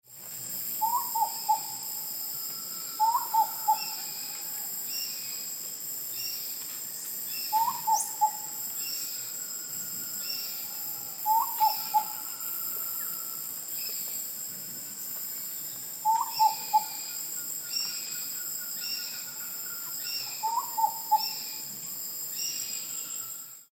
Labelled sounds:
Dusky Pigeon (Patagioenas goodsoni)
- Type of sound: song
- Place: El Valle-Utría National Park Trail, Colombia
- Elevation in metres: 30
- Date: 2017-01-26 08:40